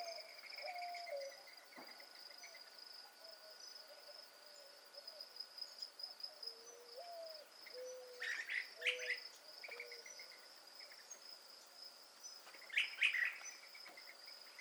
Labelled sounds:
Brown-crested Flycatcher (Myiarchus tyrannulus)
- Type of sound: call